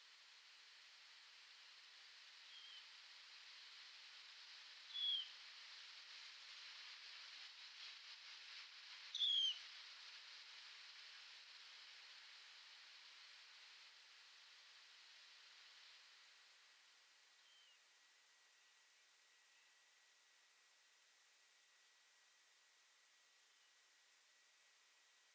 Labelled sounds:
Dunlin (Calidris alpina)
- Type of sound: nocturnal flight call
- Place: Plaça Vila VNG - Catalunya, Spain
- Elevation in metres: 20
- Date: 2022-02-14 03:25